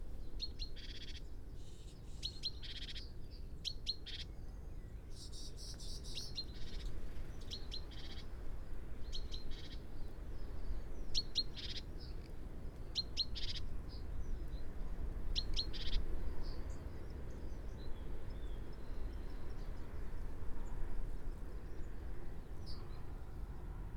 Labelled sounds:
Great Tit (Parus major)
- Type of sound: call
- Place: Ryedale District (near West Lutton), North Yorkshire, England, United Kingdom
- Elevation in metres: 90
- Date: 2017-03-31 07:57